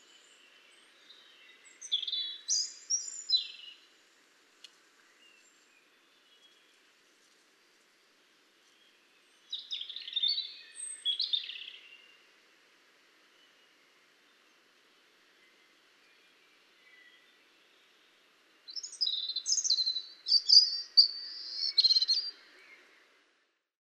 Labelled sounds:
European Robin (Erithacus rubecula)
- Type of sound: song